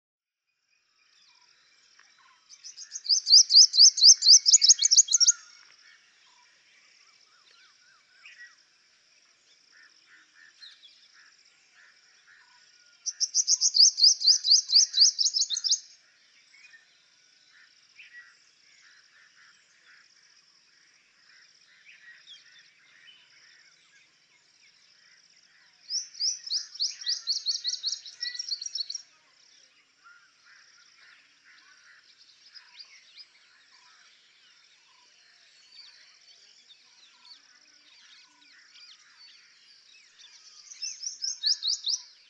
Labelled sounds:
Purple Sunbird (Cinnyris asiaticus)
- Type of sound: song
- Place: Tissamaharama area, Sri Lanka
- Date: 2016-03-28 7:00